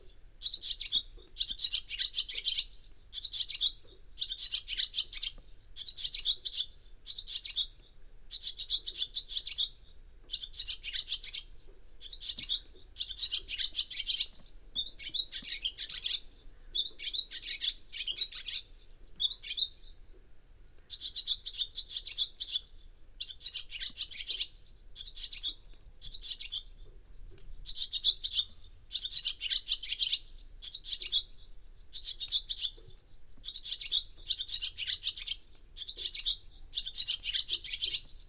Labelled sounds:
Barn Swallow (Hirundo rustica)
- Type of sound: song